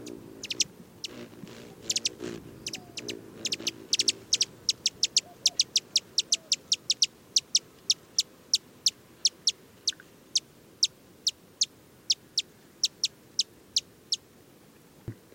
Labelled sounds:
Lucifer Sheartail (Calothorax lucifer)
- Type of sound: call
- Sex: male
- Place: Terlingua, Brewster County, Texas, United States
- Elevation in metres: 900
- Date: 2015-03-26 12:30